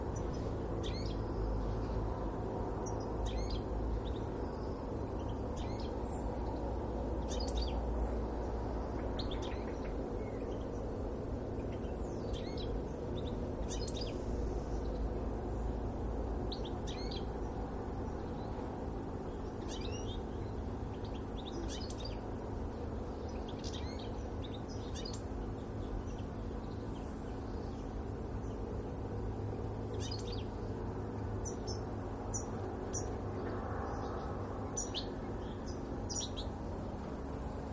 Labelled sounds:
European Goldfinch (Carduelis carduelis)
- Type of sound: call
- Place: Region Hannover (near Uetze), Niedersachsen, Germany
- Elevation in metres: 60
- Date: 2021-09-15 07:50
- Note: Tascam DR-05X –DayMiG recording - not modified